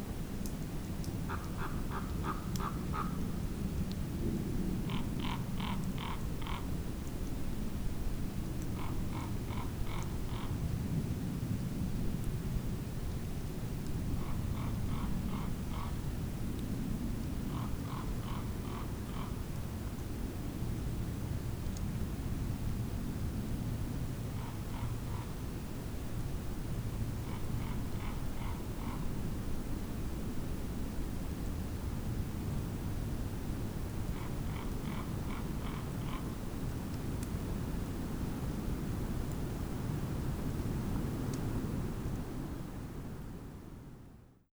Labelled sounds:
Northern Raven (Corvus corax)
- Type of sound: call